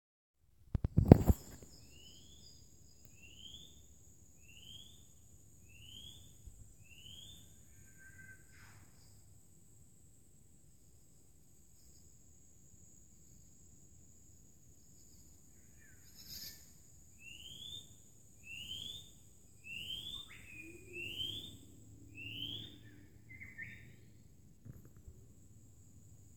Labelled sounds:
Spectacled Monarch (Symposiachrus trivirgatus)
- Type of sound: song
- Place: Kuranda, Queensland, Australia
- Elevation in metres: 380
- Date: 2015-01-31 07:00
- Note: Two 5-note phrases. There were two birds answering each other